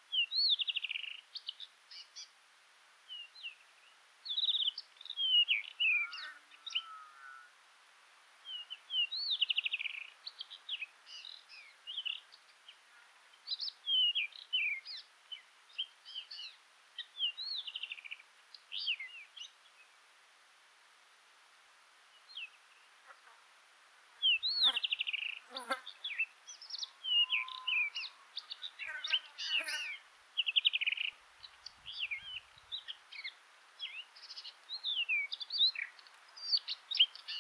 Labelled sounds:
Black Scrub Robin (Cercotrichas podobe)
- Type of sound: song
- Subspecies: podobe
- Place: Forêt de Pout, Thiès, Senegal
- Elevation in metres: 110
- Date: 2017-06-25 08:30